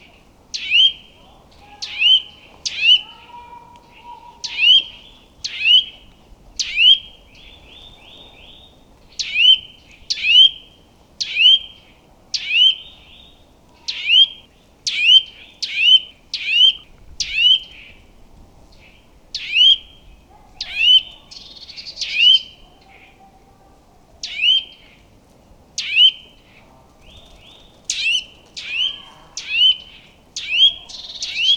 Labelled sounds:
Eurasian Nuthatch (Sitta europaea)
- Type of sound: call